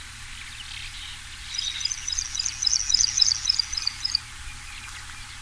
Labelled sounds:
Delicate Prinia (Prinia lepida)
- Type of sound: call
- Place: Desert National Park, Thar Desert, near Jaisalmer, Rajasthan, India
- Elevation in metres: 170
- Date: 2016-01-14 07:00